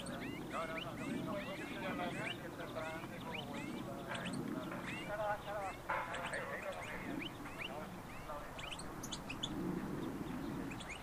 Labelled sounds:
European Goldfinch (Carduelis carduelis)